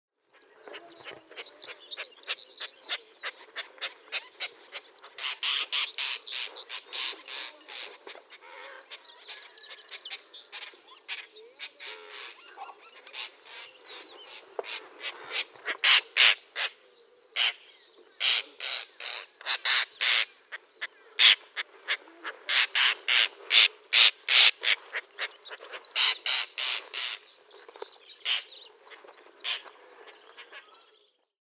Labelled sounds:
Lilac-breasted Roller (Coracias caudatus)
- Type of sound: call
- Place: Engikaret Lark plains woodland edge, Arusha, Tanzania
- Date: 2019-10-30 10:30